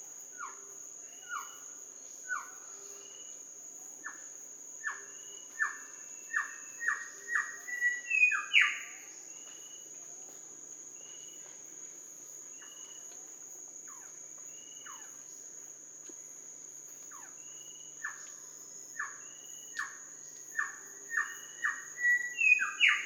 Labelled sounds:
Black-chinned Whistler (Pachycephala mentalis)
- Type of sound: song